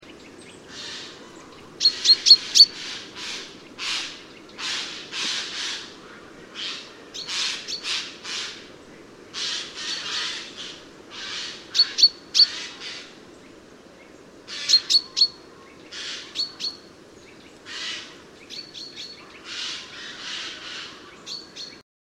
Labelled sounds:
Eurasian Jay (Garrulus glandarius)
- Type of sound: Fringilla coelebs, call
- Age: adult
- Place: Birieux, Ain, Auvergne-Rhône-Alpes, France
- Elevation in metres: 280
- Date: 2019-10-20 09:00